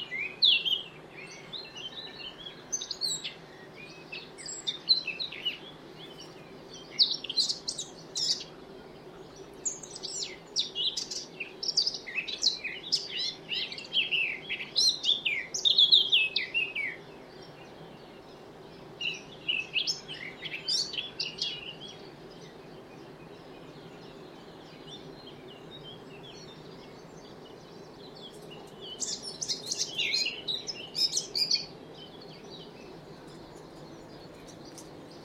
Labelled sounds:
Eurasian Blackcap (Sylvia atricapilla)
- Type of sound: song